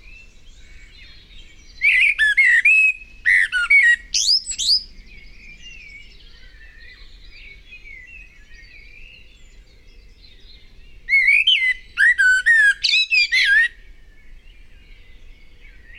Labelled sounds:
Common Blackbird (Turdus merula)
- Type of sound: song